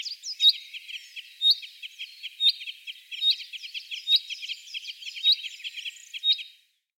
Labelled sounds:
Common Chaffinch (Fringilla coelebs)
- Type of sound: call
- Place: Eriz, Thun District, Canton of Bern, Switzerland
- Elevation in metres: 1300
- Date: 2015-04-26 17:00